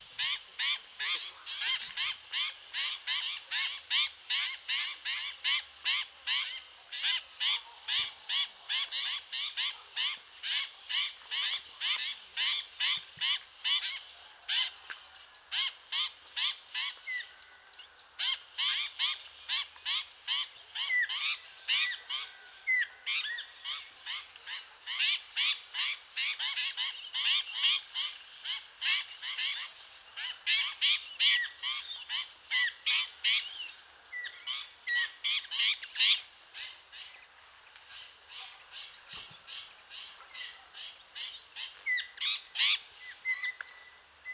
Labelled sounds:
Audubon's Oriole (Icterus graduacauda)
- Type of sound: call
- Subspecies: dickeyae
- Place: San Pablo Etla, San Pablo Etla, Oaxaca, Mexico
- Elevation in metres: 1800
- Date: 2023-11-30 06:31